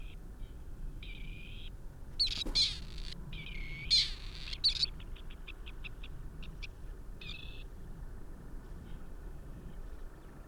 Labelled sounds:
Grey Partridge (Perdix perdix)
- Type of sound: call
- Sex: male
- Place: Ryedale District (near Helperthorpe), North Yorkshire, England, United Kingdom
- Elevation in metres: 80
- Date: 2012-02-07 16:50
- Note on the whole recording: Grey partridge calling ... unfiltered ... parabolic ... all a bit distant